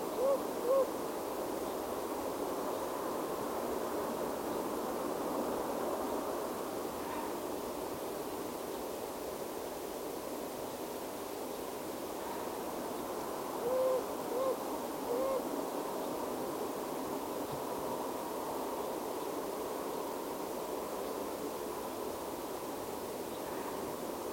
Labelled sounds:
Flammulated Owl (Psiloscops flammeolus)